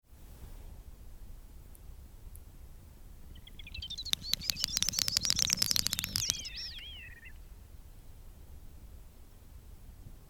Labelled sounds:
Great Snipe (Gallinago media)
- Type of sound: song
- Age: adult
- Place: Åre Municipality, Jämtlands län, Sweden
- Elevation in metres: 700
- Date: 2021-06-01 22:00
- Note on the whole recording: The close bird was maybe 7 meters away. In background more playing great snipe. Recorded with two microphones. One stereo microphon, ZOOM H5, and one shotgun microphone Sennheiser MKE 600